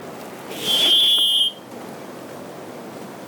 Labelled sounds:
Rufous-throated Solitaire (Myadestes genibarbis)
- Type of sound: call
- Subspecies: dominicanus
- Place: Boetica, Saint Patrick Parish, Dominica
- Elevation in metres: 850
- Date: 2015-01-20 15:06
- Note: last call of a series of 3 was recorded on the media